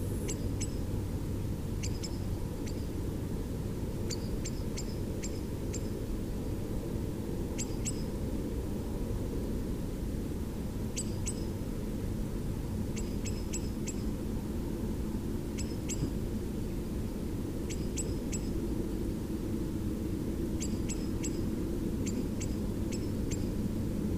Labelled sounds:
Common Blackbird (Turdus merula)
- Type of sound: alarm call